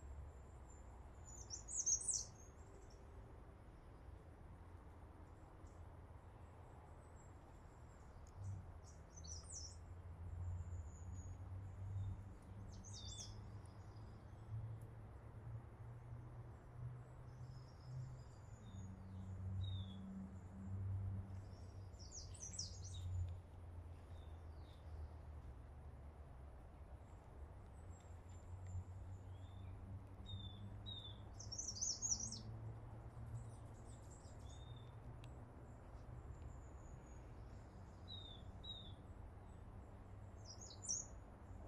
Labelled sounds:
American Redstart (Setophaga ruticilla)
- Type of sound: song